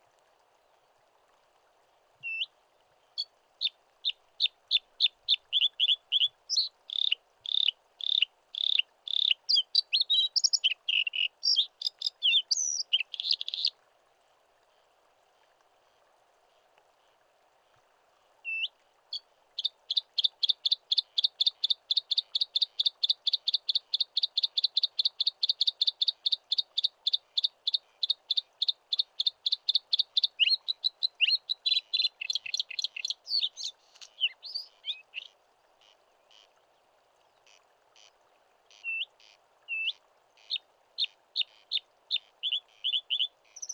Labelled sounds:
Bluethroat (Luscinia svecica)
- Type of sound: song